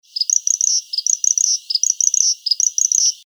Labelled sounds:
Spotted Bush Warbler (Locustella thoracica)
- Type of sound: song
- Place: Wawushan, Meishan, Sichuan, China
- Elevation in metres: 1200
- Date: 2019-06-07 08:00